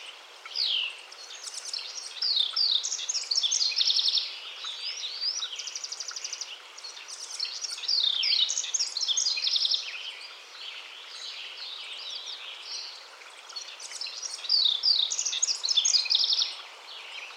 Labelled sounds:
House Wren (Troglodytes aedon)
- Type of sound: song